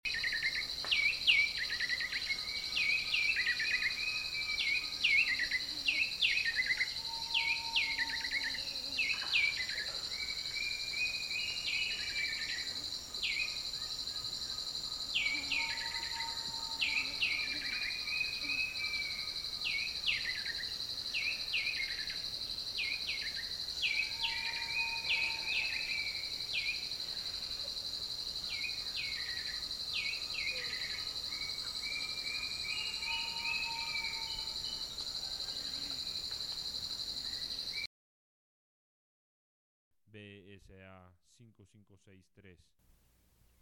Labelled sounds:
White-breasted Wood Wren (Henicorhina leucosticta)
- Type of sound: song
- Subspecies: leucosticta
- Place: PNN Chiribiquete, cunaré- Amú, Colombia
- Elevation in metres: 350
- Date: 2001-01-02